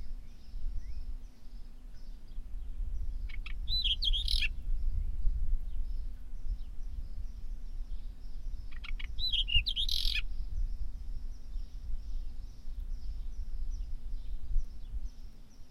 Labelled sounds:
Black Wheatear (Oenanthe leucura)
- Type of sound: song